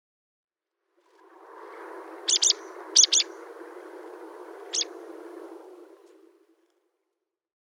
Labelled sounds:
Sprague's Pipit (Anthus spragueii)
- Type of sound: call
- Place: Brady, McCulloch County, Texas, United States
- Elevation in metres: 550
- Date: 2015-12-15 02:00
- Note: Same bird as XC295527. Bird gave a slightly different double call when flushed